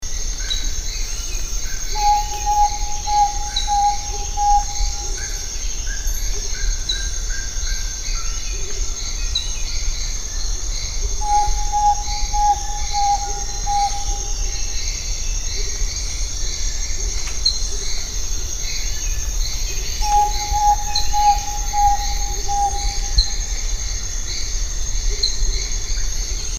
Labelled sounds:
Alta Floresta Antpitta (Hylopezus whittakeri)
- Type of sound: song
- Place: Floresta Estadual Rio Preto-Jacundá, Machadinho d'Oeste, Rondônia, Brazil
- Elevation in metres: 80
- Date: 2014-01-24 06:56